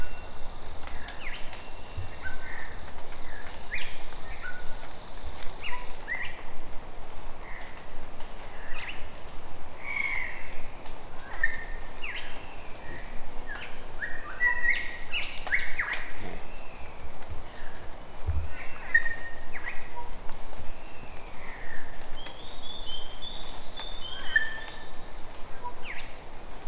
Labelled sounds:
Oriole Whistler (Pachycephala orioloides)
- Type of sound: song
- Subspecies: sanfordi
- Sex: male
- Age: adult
- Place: Haodaikirio Homestay, Letei, Kwaimela - Radefasu, Malaita Province, Solomon Islands
- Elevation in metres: 380
- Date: 2023-08-03 07:30